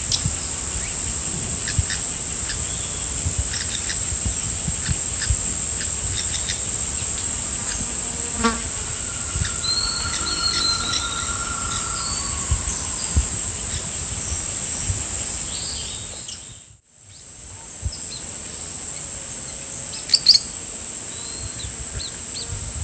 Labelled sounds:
Black-capped Pygmy Tyrant (Myiornis atricapillus)
- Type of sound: call, song, calls
- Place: Esmeraldas: 23 road km NNW Alto Tambo, 2 km N main road, Ecuador
- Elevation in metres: 250
- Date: 2002-02-15 09:22